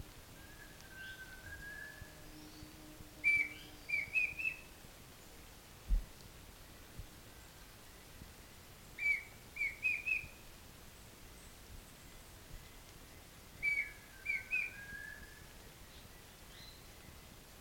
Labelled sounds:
Brown-banded Antpitta (Grallaria milleri)
- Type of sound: song